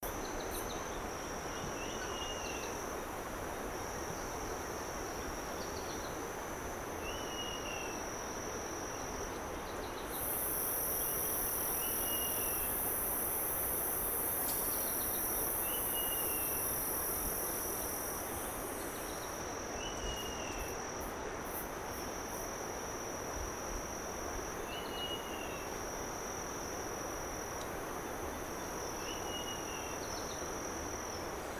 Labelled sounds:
Grey-throated Tit-Flycatcher (Myioparus griseigularis)
- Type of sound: song
- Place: Bwindi Impenetrable National Park, Kanungu, Western Region, Uganda
- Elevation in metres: 1800
- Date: 2020-03-06 11:00